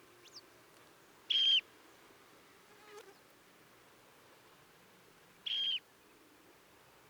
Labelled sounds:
Dunlin (Calidris alpina)
- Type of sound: call
- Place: Hyllekrog, Denmark
- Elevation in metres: 0
- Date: 2010-08-17 18:41